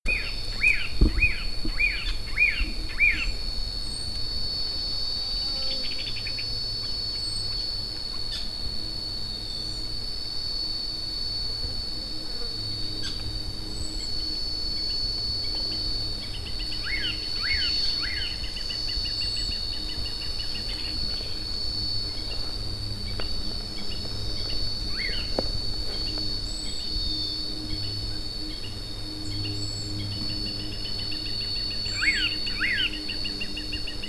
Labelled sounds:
Black-backed Puffback (Dryoscopus cubla)
- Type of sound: song
- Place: Chembe Bird Sanctuary, near Kalulushi, Copperbelt, Zambia
- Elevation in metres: 1200
- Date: 2013-11-01 13:00
- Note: ID by Bram Piot